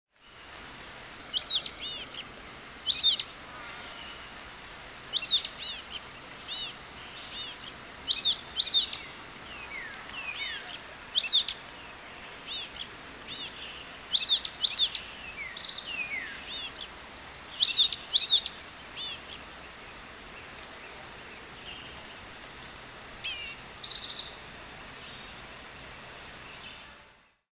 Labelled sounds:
Blue-grey Gnatcatcher (Polioptila caerulea)
- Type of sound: call, song
- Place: Merritt Island NWR, Dummitt Grove, Brevard County, Florida, United States
- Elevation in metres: 0
- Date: 2018-04-19 10:21